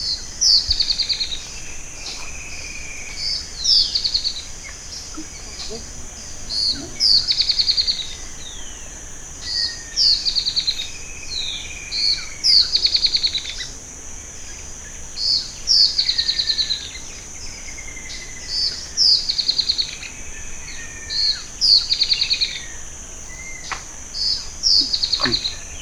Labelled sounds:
Scaled Spinetail (Cranioleuca muelleri)
- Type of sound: song
- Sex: female, male
- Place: Itacoatiara, State of Amazonas, Brazil
- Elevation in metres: 20
- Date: 2016-09-04 08:00